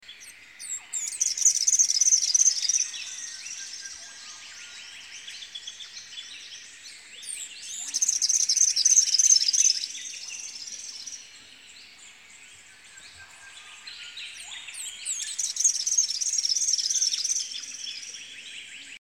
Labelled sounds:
Variegated Fairywren (Malurus lamberti)
- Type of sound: song
- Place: Mebbin National Park (near Mebbin), Tweed Shire Council, New South Wales, Australia
- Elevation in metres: 220
- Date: 2021-09-19 06:30